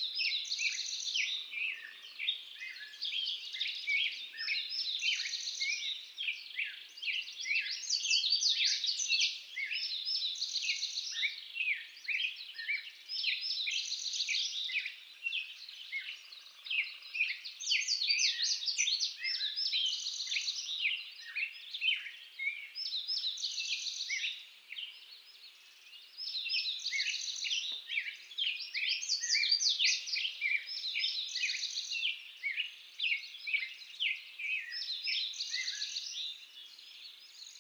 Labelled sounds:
Red-faced Warbler (Cardellina rubrifrons)